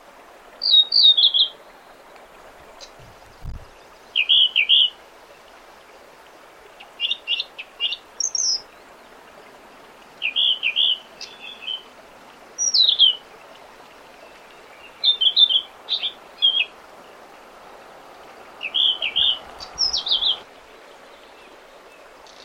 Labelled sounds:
Firethroat (Calliope pectardens)
- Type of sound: song